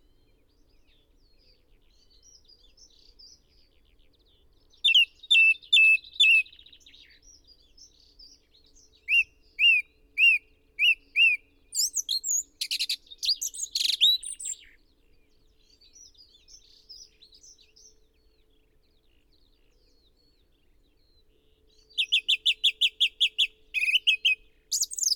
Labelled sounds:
Song Thrush (Turdus philomelos)
- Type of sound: song